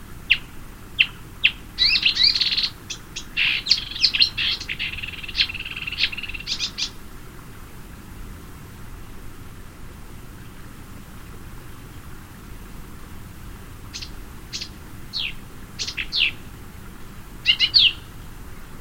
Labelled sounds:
Marsh Warbler (Acrocephalus palustris)
- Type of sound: song